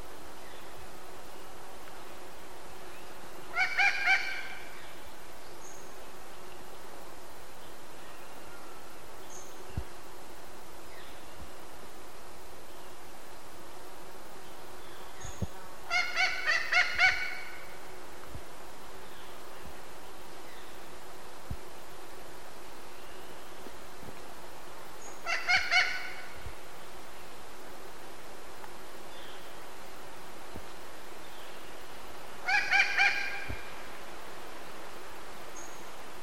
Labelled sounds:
Thick-billed Parrot (Rhynchopsitta pachyrhyncha)
- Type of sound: call